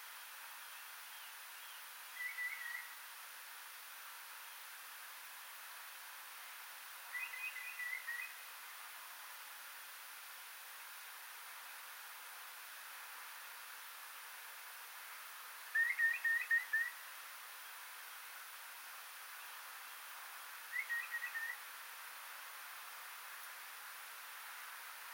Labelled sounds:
Eurasian Curlew (Numenius arquata)
- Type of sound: nocturnal flight call
- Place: Bodegraven, Bodegraven-Reeuwijk, Zuid-Holland, Netherlands
- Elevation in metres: 0
- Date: 2020-04-08 0:38